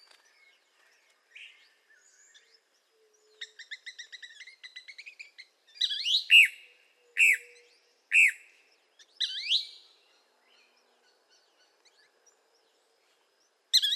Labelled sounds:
Thick-billed Kingbird (Tyrannus crassirostris)
- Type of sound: call